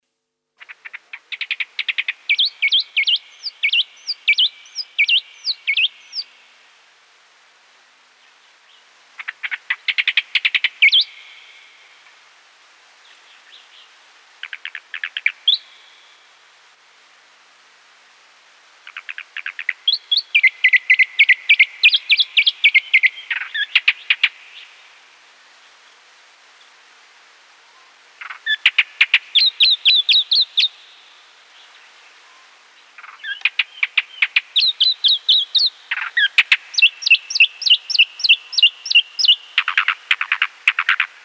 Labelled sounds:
Chilean Mockingbird (Mimus thenca)
- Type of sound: song
- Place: Batuco, Region Metropolitana, Chile